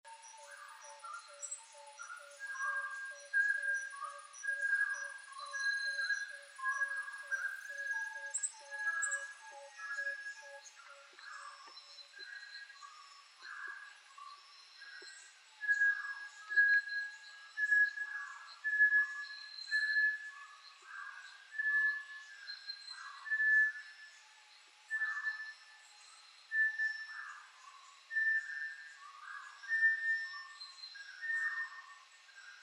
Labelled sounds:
Bartlett's Tinamou (Crypturellus bartletti)
- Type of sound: song
- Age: adult
- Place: Chalalán Lodge, Parque Nacional Madidi, La Paz, Bolivia
- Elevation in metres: 360
- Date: 2023-11-01 04:41
- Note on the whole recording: one of three pre-dawn recordings, one of which is pretty much classic Bartlett's, the other two difficult for me, but similar in quality; Dan Lane kindly listened, and believes this is Bartlett's, fitting into a category of the long (often nocturnal) song of Bartlett's; under a large moon, still fully dark in the sense of pre-dawn